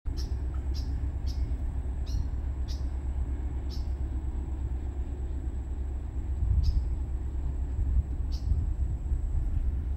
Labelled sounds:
Malaysian Pied Fantail (Rhipidura javanica)
- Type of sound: call
- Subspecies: javanica
- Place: Pedungan, Kota Denpasar, Bali, Indonesia
- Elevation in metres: 0
- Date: 2017-03-14 17:30
- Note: in mangrove